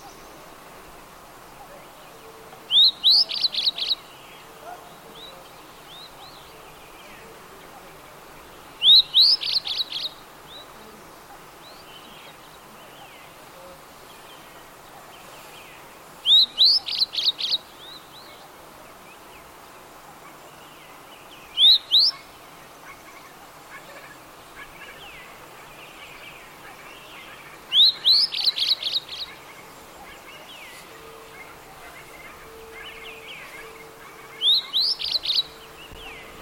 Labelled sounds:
Streaked Rosefinch (Carpodacus rubicilloides)
- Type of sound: song